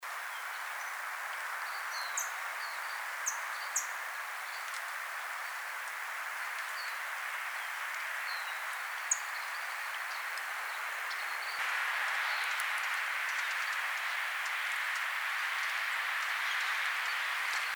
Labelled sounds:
Dark-eyed Junco (Junco hyemalis)
- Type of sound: call
- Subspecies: dorsalis
- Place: Flagstaff, Coconino, Arizona, United States
- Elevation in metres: 2100
- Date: 2013-08-24 18:00
- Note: Natural calls (sounding very Spizella-like, but I'm certain they were from a Junco) from a bird about 2m up on pine branch in Ponderosa Pine parkland